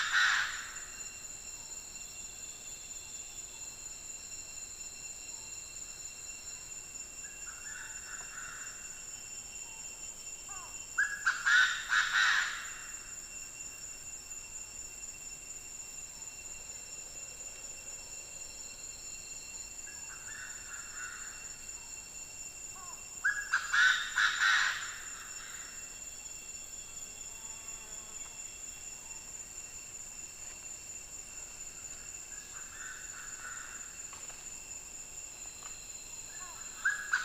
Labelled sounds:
Chinese Francolin (Francolinus pintadeanus)
- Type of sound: song